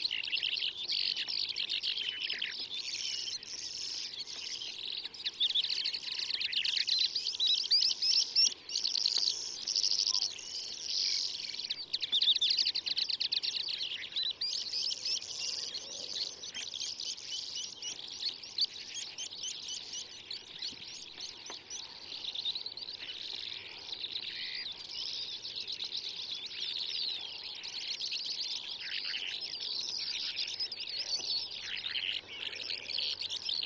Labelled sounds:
Calandra Lark (Melanocorypha calandra)